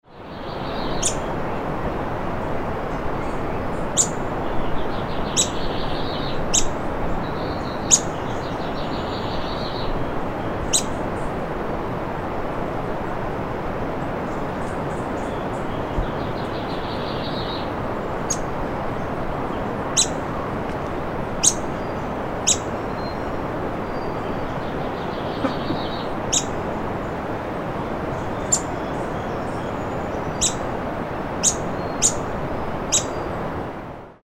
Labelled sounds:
Montane Foliage-gleaner (Anabacerthia striaticollis)
- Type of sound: Call
- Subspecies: yungae
- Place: San Pedro, Manu Road, Cusco, Peru
- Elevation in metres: 1350
- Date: 2009-08-26 05:40